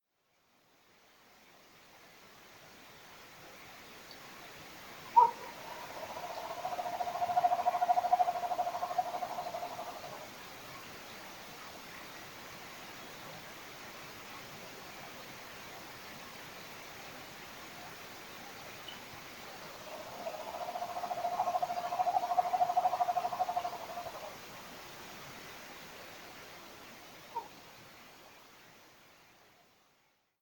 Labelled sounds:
Long-tufted Screech Owl (Megascops sanctaecatarinae)
- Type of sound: song
- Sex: male
- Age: adult
- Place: Arroyo Tambero, Fracran, departamento Guaraní, Misiones, Argentina
- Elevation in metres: 460
- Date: 2021-07-09 21:30
- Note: Selva Atlántica Interior. Biósfera Yaboty, El área del registro presenta un ambiente de selva secundaria, intervenida, donde se encuentran construcciones humanas, se pueden oír ladridos en la grabación, área con presencia de Pino Paraná (Araucaria angustifolia) en cercanías